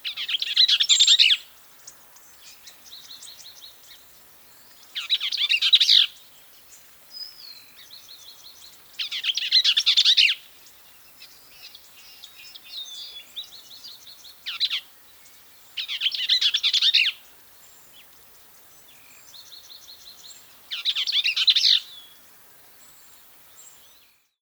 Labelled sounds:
Bell's Vireo (Vireo bellii)